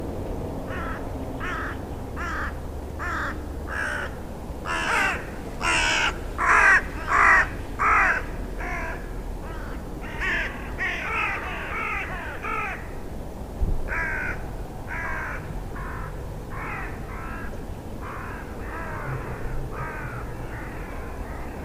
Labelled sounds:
Carrion Crow (Corvus corone)
- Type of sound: call
- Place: Linden, Cuijk, Noord-Brabant, Netherlands
- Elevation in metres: 10
- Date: 2021-04-29 21:23